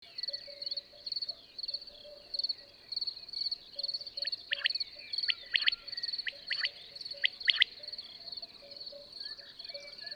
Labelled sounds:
Common Quail (Coturnix coturnix)
- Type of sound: song
- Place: Lesches-en-Diois, Drome, Rhone-Alpes, France
- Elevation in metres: 950
- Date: 2013-06-07 20:30
- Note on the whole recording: Telinga pro7